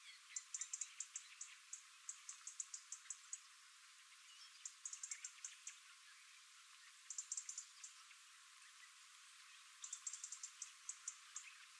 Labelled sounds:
European Robin (Erithacus rubecula)
- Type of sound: call